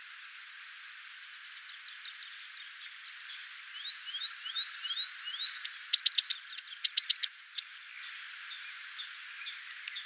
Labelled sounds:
Great Tit (Parus major)
- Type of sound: call